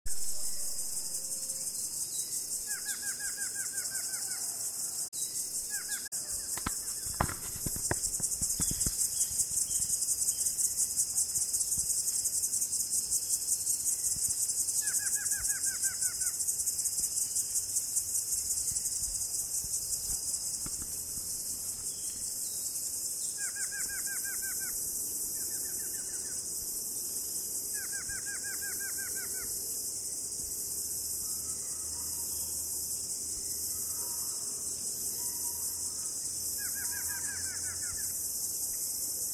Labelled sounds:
Variable Antshrike (Thamnophilus caerulescens)
- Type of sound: call
- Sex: female, male
- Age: adult
- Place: Foz do Iguaçu, Paraná, Brazil
- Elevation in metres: 220
- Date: 2020-01-11 07:47